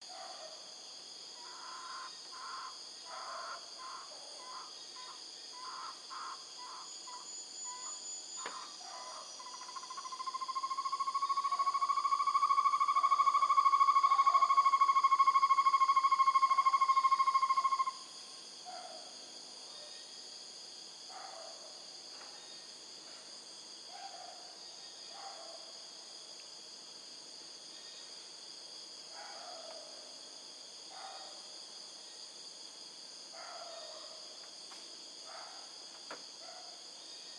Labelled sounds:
Asian Barred Owlet (Glaucidium cuculoides)
- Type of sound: song
- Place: Thailand
- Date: 2023-02-18 20:00